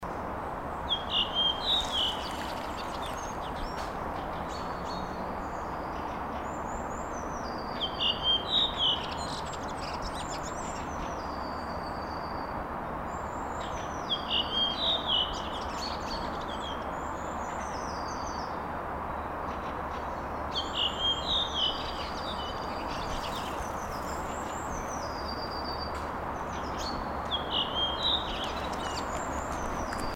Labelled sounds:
Redwing (Turdus iliacus)
- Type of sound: song
- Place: Helsinki, Helsinki, Uusimaa, Finland
- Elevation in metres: 0
- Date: 2009-04-29 07:18